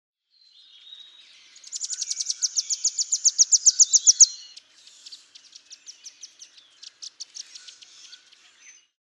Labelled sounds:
Velvet-fronted Nuthatch (Sitta frontalis)
- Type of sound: call, song
- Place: Surrey Birds Sanctuary, Sri Lanka
- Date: 2016-03-25 7:30